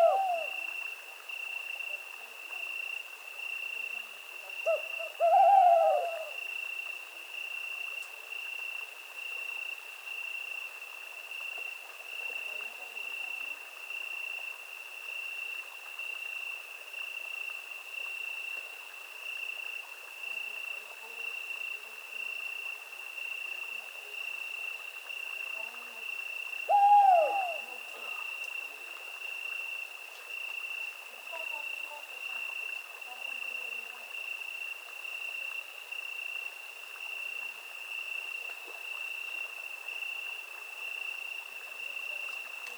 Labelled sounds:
Tawny Owl (Strix aluco)
- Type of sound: call